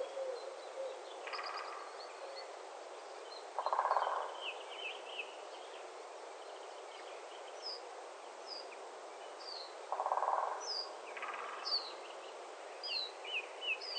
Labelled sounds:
Great Spotted Woodpecker (Dendrocopos major)